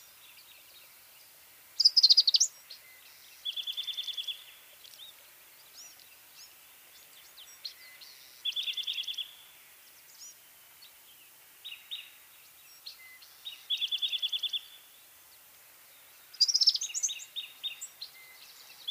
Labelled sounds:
Orange-crowned Warbler (Leiothlypis celata)